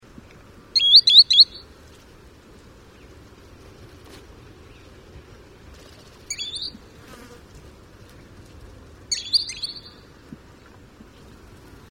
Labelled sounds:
Green Sandpiper (Tringa ochropus)
- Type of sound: flight call
- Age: adult
- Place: Torres de Segre, Segrià, Catalunya, Spain
- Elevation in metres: 120
- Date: 2021-08-23 10:00